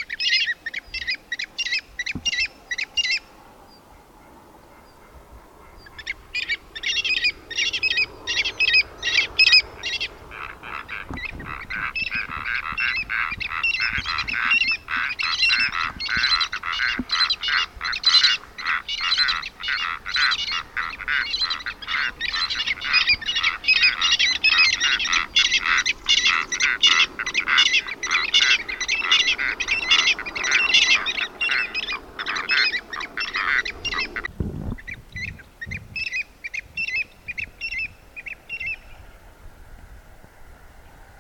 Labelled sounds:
Orange River Francolin (Scleroptila gutturalis)
- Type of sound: call